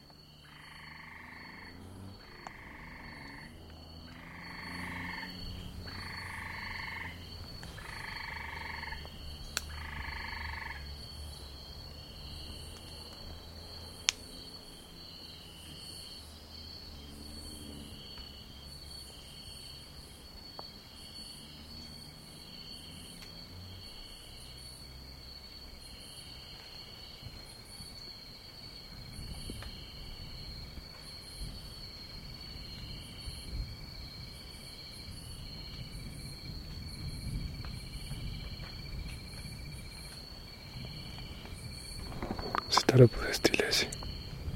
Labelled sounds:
Stiles's Tapaculo (Scytalopus stilesi)
- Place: Alto ventanas, Yarumal. Antioquia, Colombia
- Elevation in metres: 2400
- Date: 2008-02-19 8:45